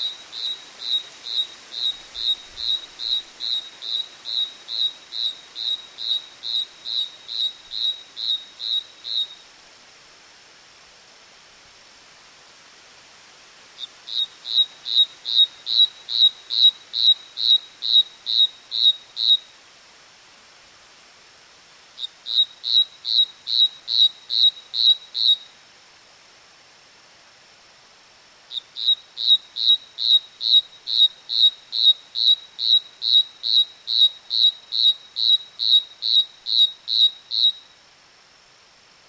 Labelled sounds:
Javan Bush Warbler (Locustella montis)
- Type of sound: song